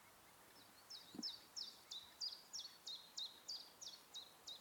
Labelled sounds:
Common Chiffchaff (Phylloscopus collybita)
- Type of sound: song
- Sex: male
- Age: adult
- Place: Noyelles-sur-Mer, Somme, Hauts-de-France, France
- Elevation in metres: 10
- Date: 2020-06-04 11:04